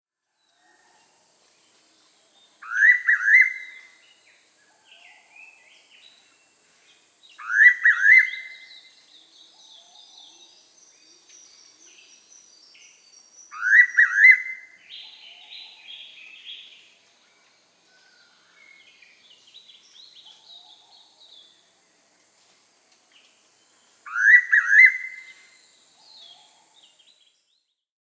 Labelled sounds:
Noisy Pitta (Pitta versicolor)
- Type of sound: song
- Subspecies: intermedia
- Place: Julatten, Mareeba Shire, Queensland, Australia
- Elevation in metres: 460
- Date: 2020-01-15 08:30